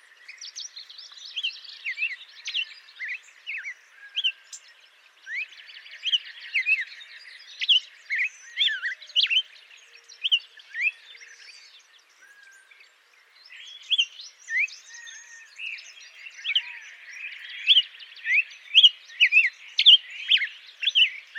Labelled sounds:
Black-headed Grosbeak (Pheucticus melanocephalus)
- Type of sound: song